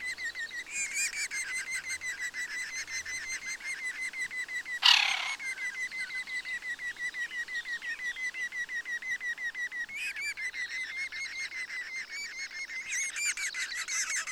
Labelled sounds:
Williamson's Sapsucker (Sphyrapicus thyroideus)